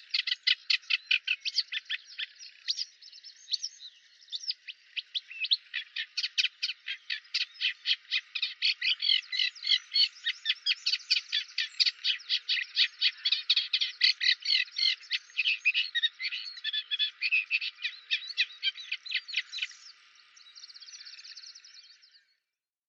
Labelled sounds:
Eurasian Reed Warbler (Acrocephalus scirpaceus)
- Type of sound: song